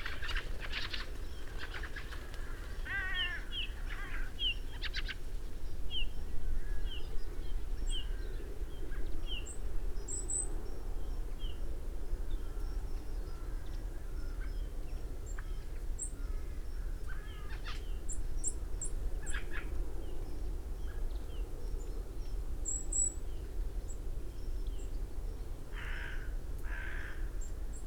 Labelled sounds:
Eurasian Bullfinch (Pyrrhula pyrrhula)
- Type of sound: call